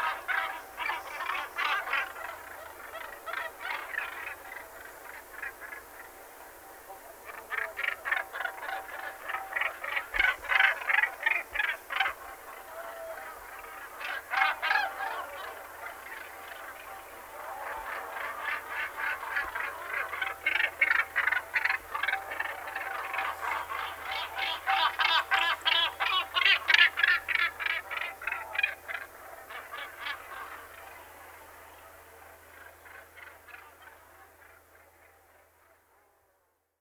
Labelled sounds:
Northern Gannet (Morus bassanus)